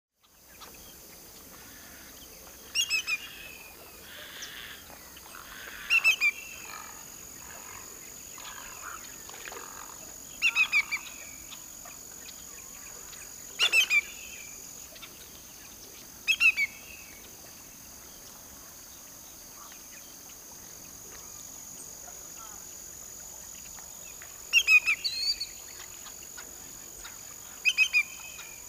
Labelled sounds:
Greater Yellowlegs (Tringa melanoleuca)
- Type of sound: call, flight call
- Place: River Lakes Conservation Area near Viera, Brevard Co, Florida, United States
- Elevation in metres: 0
- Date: 2016-12-05 08:20